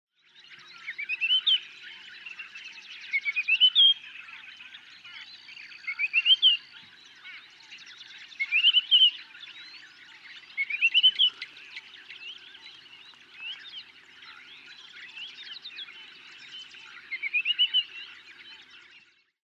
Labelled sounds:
White-browed Scrub Robin (Cercotrichas leucophrys)
- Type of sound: song
- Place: South of Yabello, Ethiopia
- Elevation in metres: 1700
- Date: 2015-12-15 07:00
- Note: ID certainty 90%. In open dry acacia woodland